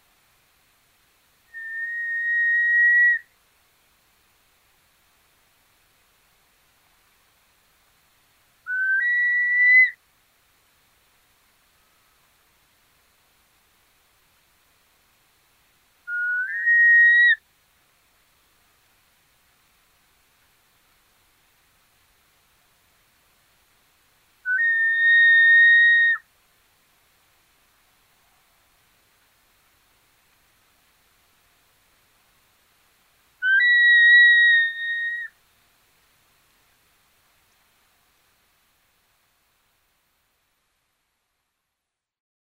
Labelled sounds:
Chaco Eagle (Buteogallus coronatus)
- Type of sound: call